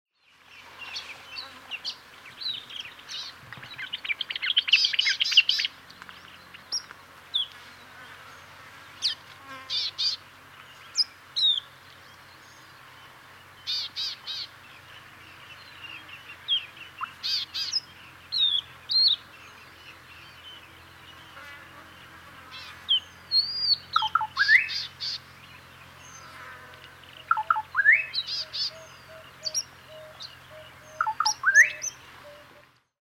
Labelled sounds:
Eastern Violet-backed Sunbird (Anthreptes orientalis)
- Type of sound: call
- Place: Near Lembeni, Kilimanjaro, Tanzania
- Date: 2019-10-31 09:30